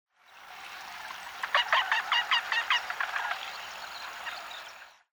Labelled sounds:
Green-winged Teal (Anas carolinensis)
- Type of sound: call
- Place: Viera Wetlands, Florida, United States
- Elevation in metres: 10
- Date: 2013-11-30 09:18
- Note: hundreds present with a few Blue-winged Teal and a couple Mottled Ducks